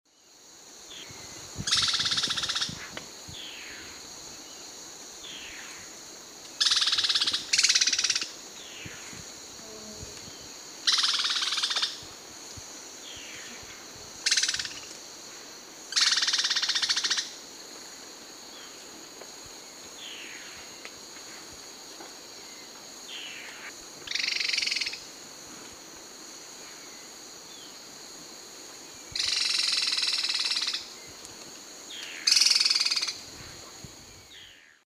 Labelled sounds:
Sooty Antbird (Percnostola fortis)
- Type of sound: alarm call
- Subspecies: fortis
- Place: Sucumbíos: 'La Selva Jungle Lodge', n bank Río Napo, Ecuador
- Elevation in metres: 220
- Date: 1994-07-12